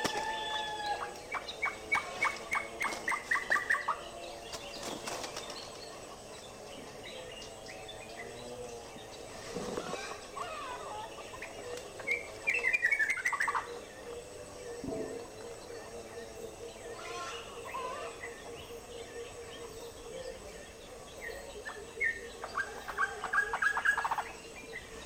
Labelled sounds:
Western Nicator (Nicator chloris)
- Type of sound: call